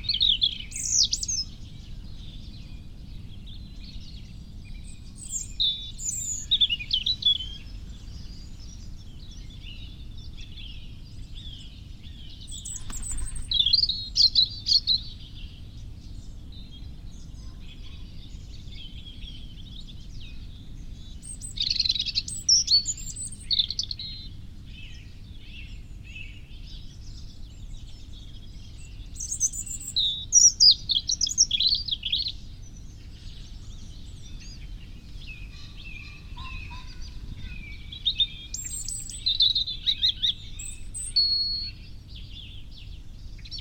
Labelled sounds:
European Robin (Erithacus rubecula)
- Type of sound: song